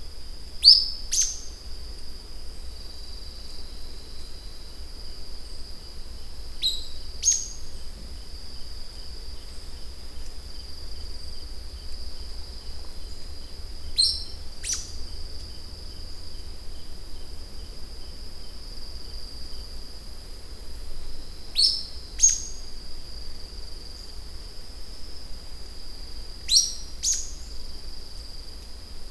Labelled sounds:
Olivaceous Woodcreeper (Sittasomus griseicapillus)
- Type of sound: call